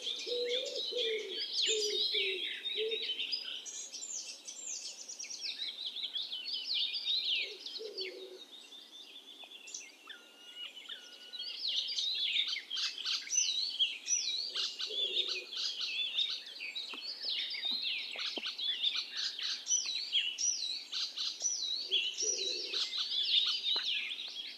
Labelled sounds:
Common Rosefinch (Carpodacus erythrinus)
- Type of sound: song